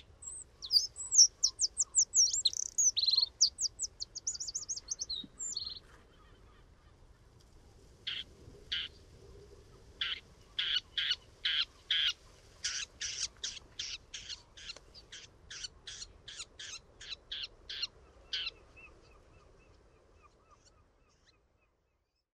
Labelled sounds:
Red-backed Shrike (Lanius collurio)